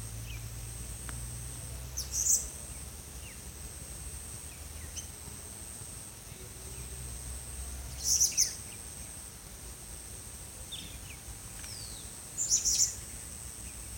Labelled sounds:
Vernal Hanging Parrot (Loriculus vernalis)